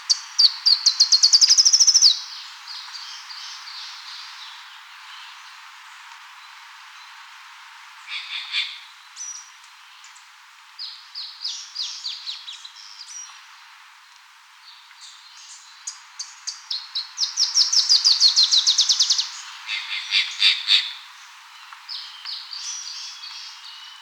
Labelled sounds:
Black-crested Warbler (Myiothlypis nigrocristata)
- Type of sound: song
- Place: Cabañas San Isidro, Cosanga, Quijos, Napo, Ecuador
- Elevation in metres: 2100
- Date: 2002-11-19 00:00